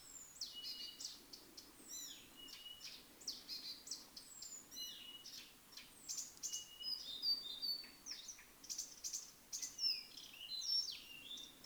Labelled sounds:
Blyth's Reed Warbler (Acrocephalus dumetorum)
- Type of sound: song